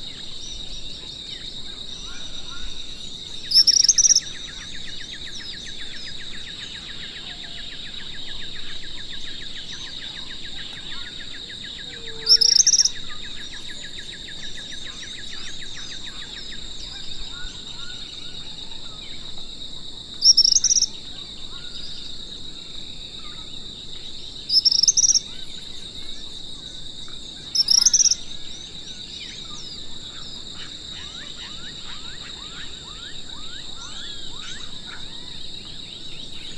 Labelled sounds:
Tropical Kingbird (Tyrannus melancholicus)
- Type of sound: call